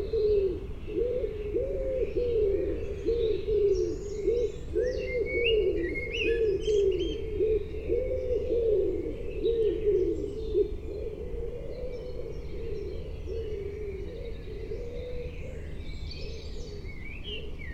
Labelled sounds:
Common Wood Pigeon (Columba palumbus)
- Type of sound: song